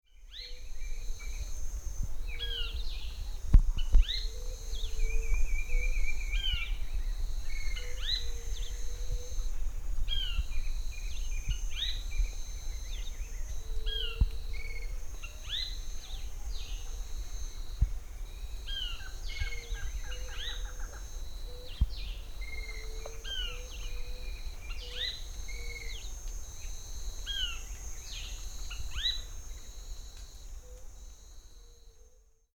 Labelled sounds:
Plain-crowned Spinetail (Synallaxis gujanensis)
- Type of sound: song
- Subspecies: undescribed
- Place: Quebrada Upaquihua (Tarapoto) San Martin, Peru
- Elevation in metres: 325
- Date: 2008-10-27 10:00